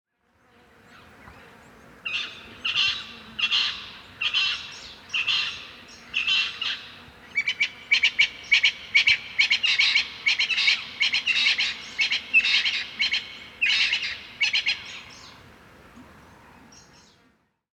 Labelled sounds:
Natal Spurfowl (Pternistis natalensis)
- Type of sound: song
- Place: Northern Tuli Game Reserve, Botswana
- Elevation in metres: 550
- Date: 2023-09-09 17:30